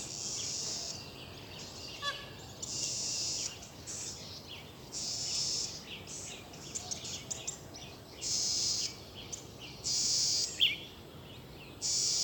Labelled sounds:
Golden-headed Cisticola (Cisticola exilis)
- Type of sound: song